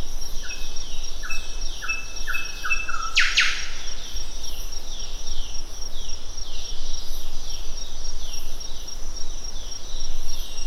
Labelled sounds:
Oriole Whistler (Pachycephala orioloides)
- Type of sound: call